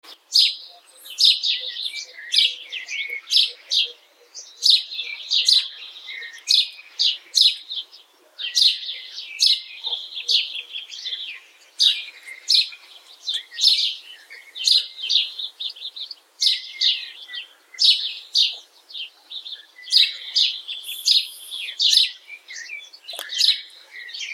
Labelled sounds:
House Sparrow (Passer domesticus)
- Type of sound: call
- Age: adult, uncertain
- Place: Bobingen / Schwettinger -in Bayern, Germany
- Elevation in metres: 516
- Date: 2018-05-11